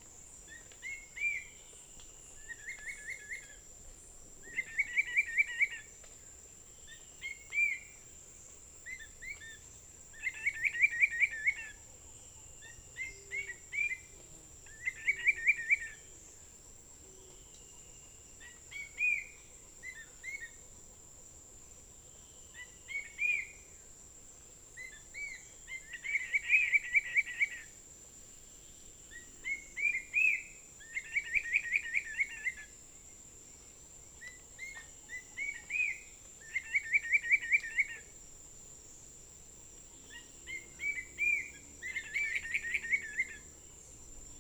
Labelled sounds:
Bright-rumped Attila (Attila spadiceus)
- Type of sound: song